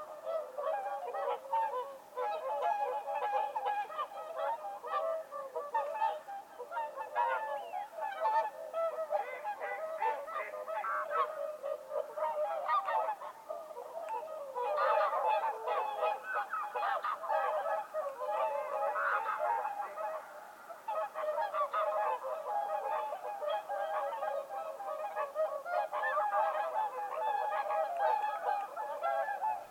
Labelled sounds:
Whooper Swan (Cygnus cygnus)